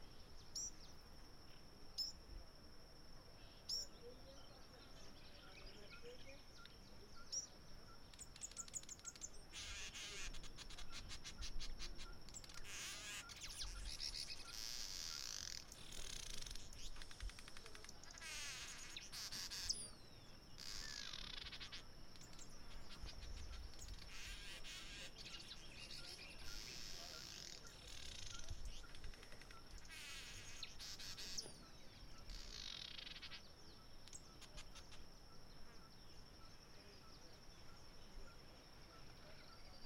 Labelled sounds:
Vitelline Masked Weaver (Ploceus vitellinus)
- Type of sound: song
- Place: Satao Elerai, Kajiado County, Kenya
- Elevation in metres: 1500
- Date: 2017-12-24 17:00